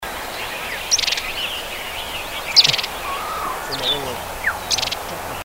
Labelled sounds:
Grey-throated Martin (Riparia chinensis)
- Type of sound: call, flight call
- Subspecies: chinensis
- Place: Kameng River, India
- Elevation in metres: 100
- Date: 2012-11-27 07:00